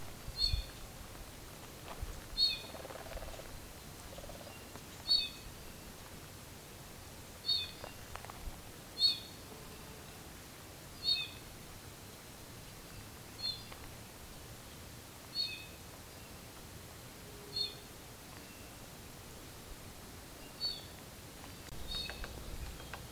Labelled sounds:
Brown-backed Solitaire (Myadestes occidentalis)
- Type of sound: call
- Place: Finca El Pilar, San Cristobal El Bajo, Sacatepequez, Guatemala
- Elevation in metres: 1700
- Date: 2016-12-04 14:00